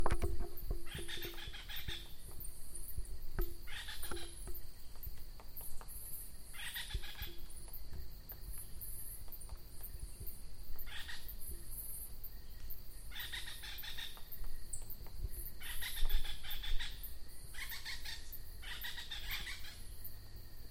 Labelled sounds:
Acorn Woodpecker (Melanerpes formicivorus)
- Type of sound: call, song
- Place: Santa Rosa de Osos, Antioquia, Colombia
- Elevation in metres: 2700
- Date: 2016-04-14 18:00
- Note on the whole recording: Same group than on recording XC331589